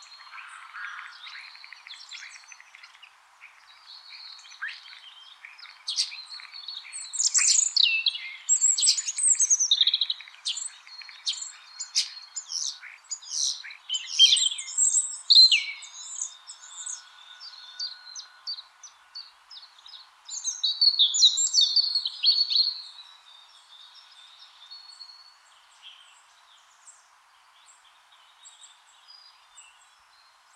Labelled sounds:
European Robin (Erithacus rubecula)
- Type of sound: song